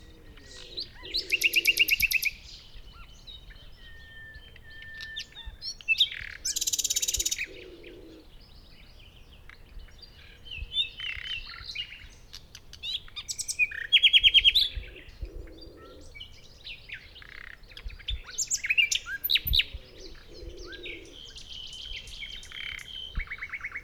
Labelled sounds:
Common Nightingale (Luscinia megarhynchos)
- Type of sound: song
- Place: S´Albufera, Mallorca, Spain
- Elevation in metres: 0
- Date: 2018-04-08 08:00
- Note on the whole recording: same ind. as XC410981